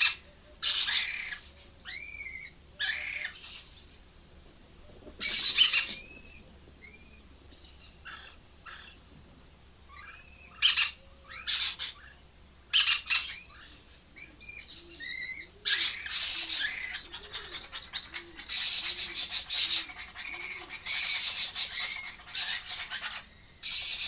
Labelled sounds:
Lesser Kestrel (Falco naumanni)